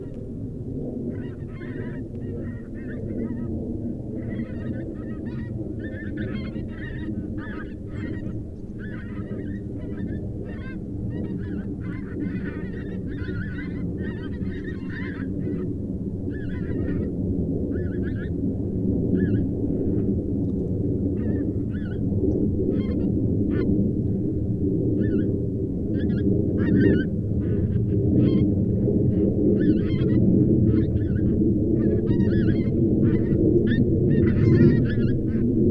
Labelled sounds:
Pink-footed Goose (Anser brachyrhynchus)
- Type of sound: call, flight call
- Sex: male
- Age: adult
- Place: Ryedale District, (near West Lutton), North Yorkshire, England, United Kingdom
- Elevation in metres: 90
- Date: 2019-11-25 09:32
- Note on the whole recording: Pink-footed geese call ... parabolic ... not filtered ... background noise